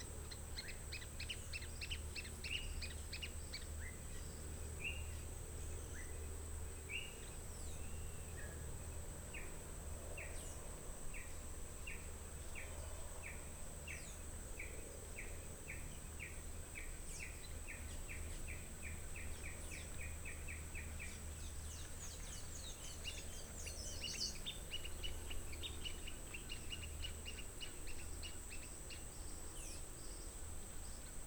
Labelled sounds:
Yellow Tyrannulet (Capsiempis flaveola)
- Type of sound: song